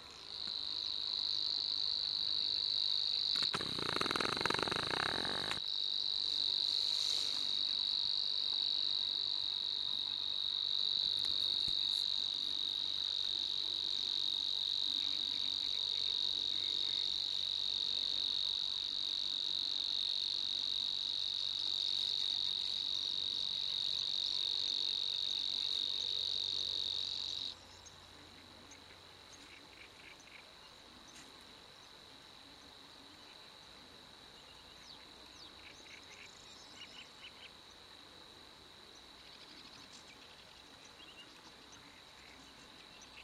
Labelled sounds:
Savi's Warbler (Locustella luscinioides)
- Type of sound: song